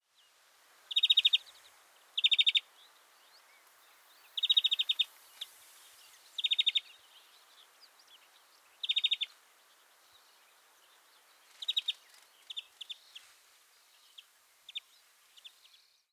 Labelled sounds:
European Greenfinch (Chloris chloris)
- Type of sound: call
- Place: Schiermonnikoog, Schiermonnikoog, Friesland, Netherlands
- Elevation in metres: 0
- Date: 2014-05-03 10:30